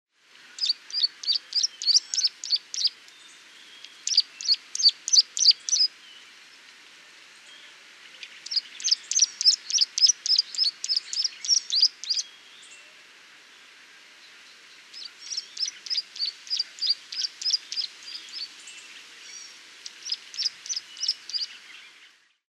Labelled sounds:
Tawny-flanked Prinia (Prinia subflava)